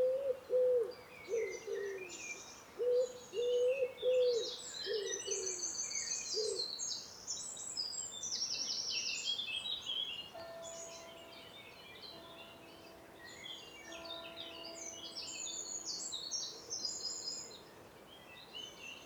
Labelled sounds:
Common Wood Pigeon (Columba palumbus)
- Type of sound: song